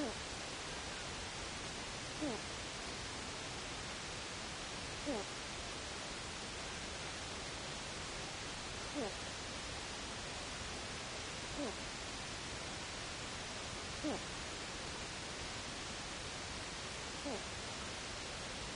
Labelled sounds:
Spruce Grouse (Canachites canadensis)